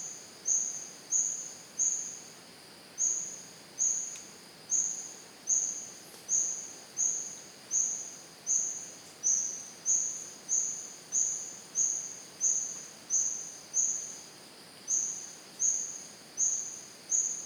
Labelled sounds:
Rufous Fantail (Rhipidura rufifrons)